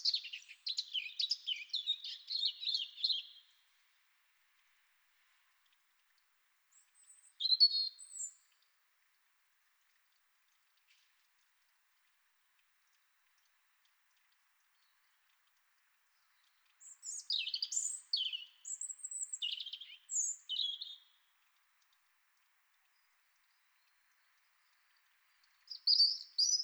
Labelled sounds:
European Robin (Erithacus rubecula)
- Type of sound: song